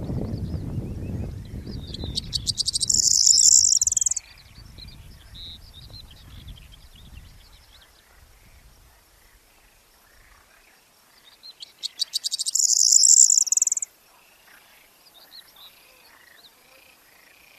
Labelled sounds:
Corn Bunting (Emberiza calandra)
- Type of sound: song